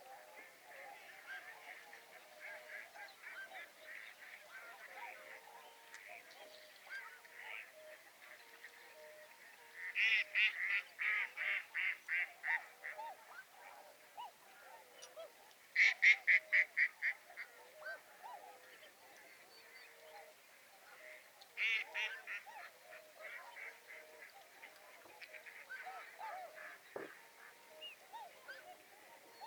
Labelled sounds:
Mallard (Anas platyrhynchos)
- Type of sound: call